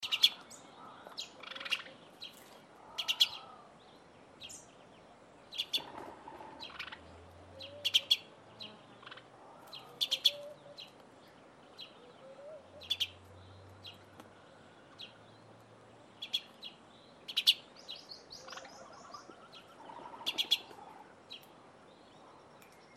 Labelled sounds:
Southern Grey-headed Sparrow (Passer diffusus)
- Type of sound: call
- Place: Grahamstown, Western District, Eastern Cape, South Africa
- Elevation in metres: 600
- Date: 2017-01-13 06:00